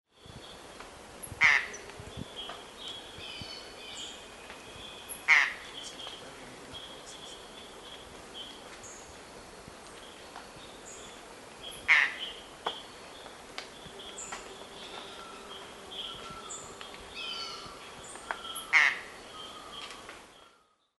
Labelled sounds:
Golden-winged Manakin (Masius chrysopterus)
- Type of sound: call
- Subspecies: coronulatus
- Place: Reserva Los Cedros, Imbabura, Ecuador
- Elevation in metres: 1510
- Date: 2008-06-19 08:40
- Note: Call from male